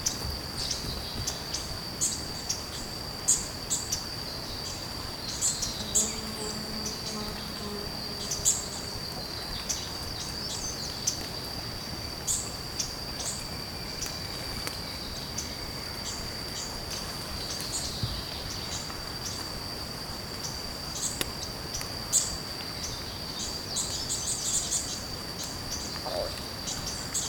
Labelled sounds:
Golden-crowned Warbler (Basileuterus culicivorus)